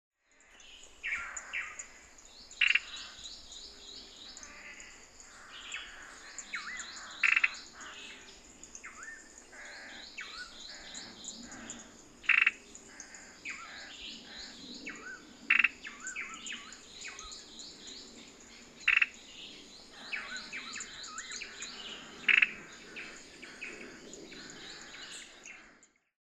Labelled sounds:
Ochre-faced Tody-Flycatcher (Poecilotriccus plumbeiceps)
- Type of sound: song
- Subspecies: plumbeiceps
- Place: Estrada dos tucanos, Paraibuna, São Paulo, Brazil
- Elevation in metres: 800
- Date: 2014-11-30 08:30